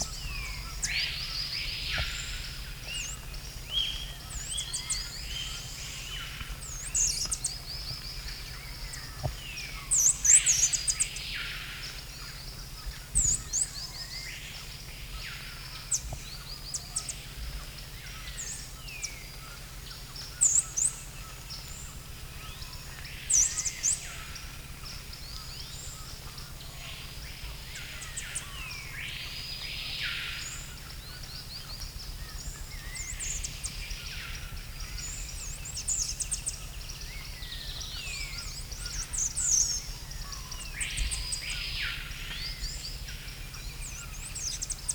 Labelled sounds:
Yellow-shouldered Grosbeak (Parkerthraustes humeralis)
- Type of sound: song